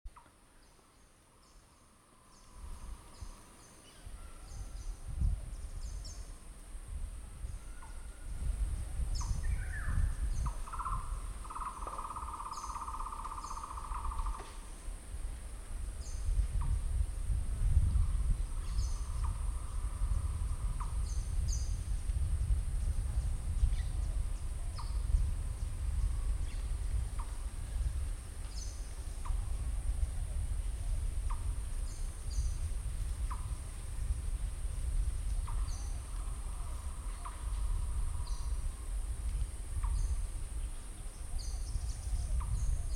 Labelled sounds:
Flame-fronted Barbet (Psilopogon armillaris)
- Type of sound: song
- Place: Bedugul, Tabanan, Bali, Indonesia
- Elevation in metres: 1400
- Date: 2015-09-27 11:00